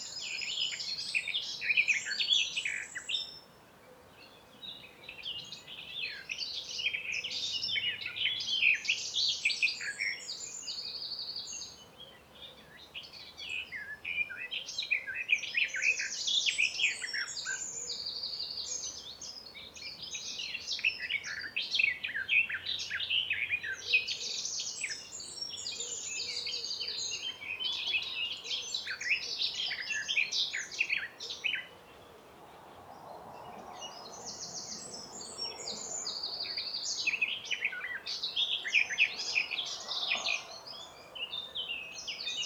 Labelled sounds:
Garden Warbler (Sylvia borin)
- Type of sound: song